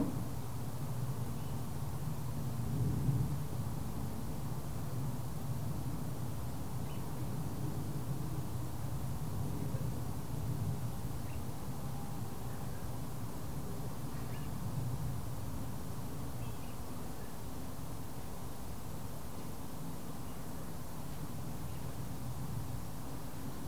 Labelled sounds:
Eurasian Oystercatcher (Haematopus ostralegus)
- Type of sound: flight call
- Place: Amersfoort, Graaf Janlaan, Utrecht, Netherlands
- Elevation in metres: 10
- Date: 2019-02-12 21:00
- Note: most likely; not a Mareca penelope